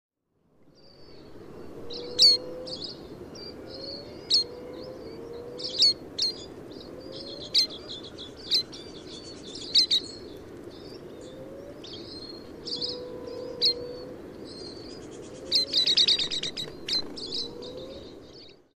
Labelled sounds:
Silvereye (Zosterops lateralis)
- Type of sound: cals
- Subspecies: chloronotus
- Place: Golf Course, Rottnest Island, Australia
- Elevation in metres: 3
- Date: 2012-05-05 17:02
- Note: Flock foraging in treetop. Recording equipment: Telinga Pro 7 Dat Mic, Sound Devices 702